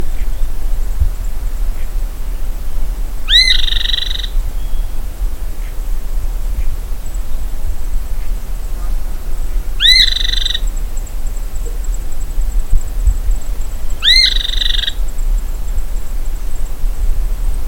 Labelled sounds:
Cliff Flycatcher (Hirundinea ferruginea)
- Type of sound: song
- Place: São Desidério, Bahia, Brazil
- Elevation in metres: 600
- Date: 2019-02-20 17:30